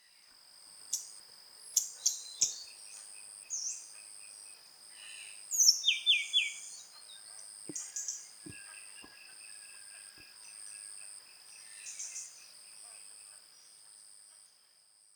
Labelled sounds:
Hainan Blue Flycatcher (Cyornis hainanus)
- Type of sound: call, song
- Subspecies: hainanus
- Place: Angkor Wat, Siem Reap, Cambodia
- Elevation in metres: 20
- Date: 2023-12-28 06:30
- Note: Same as XC858377